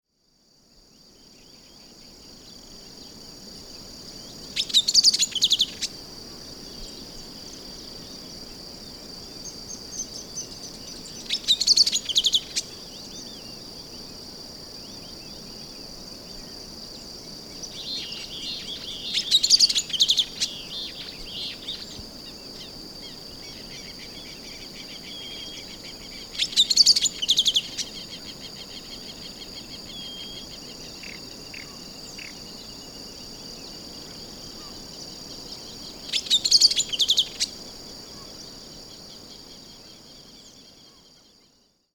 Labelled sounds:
Brown-and-yellow Marshbird (Pseudoleistes virescens)
- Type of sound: Song
- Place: Laguna - Santa Catarina, Brazil
- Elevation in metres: 0
- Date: 2012-05-24 08:12